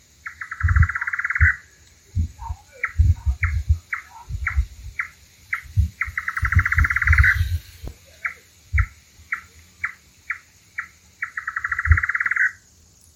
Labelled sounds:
Indian Nightjar (Caprimulgus asiaticus)
- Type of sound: call
- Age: adult
- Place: Lakshankata, Bankura, West Bengal, India
- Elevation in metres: 260
- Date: 2021-04-10 22:30
- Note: Three different individuals call can be heard here